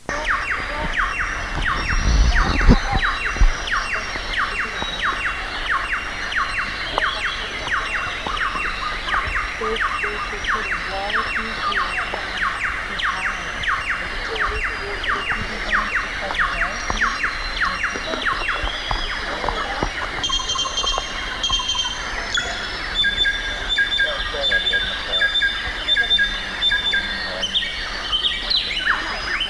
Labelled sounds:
Bare-throated Whistler (Pachycephala nudigula)
- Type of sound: song
- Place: Flores, Ruteng, Indonesia
- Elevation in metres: 1350
- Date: 1997-08-12